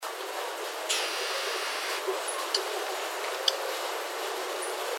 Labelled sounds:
Yellow-shouldered Blackbird (Agelaius xanthomus)
- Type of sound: call
- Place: La Parguera, Puerto Rico
- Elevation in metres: 2
- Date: 2009-04-02 11:25
- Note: Calls from a single bird at feeder in town. Quiet buzz sounds song-like?